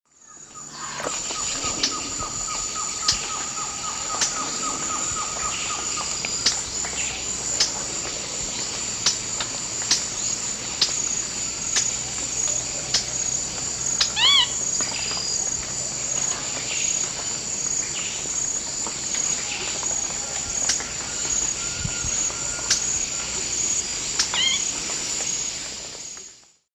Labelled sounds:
Ruddy Spinetail (Synallaxis rutilans)
- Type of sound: call, subsong
- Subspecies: caquetensis
- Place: Orellana: 'Maxus' road km 37 (27 km SSE Pompeya), Ecuador
- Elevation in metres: 275